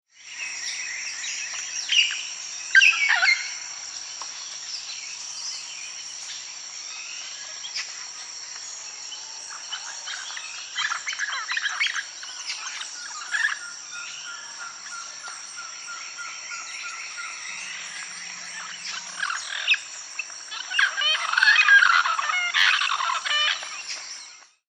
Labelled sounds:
Red-lored Amazon (Amazona autumnalis)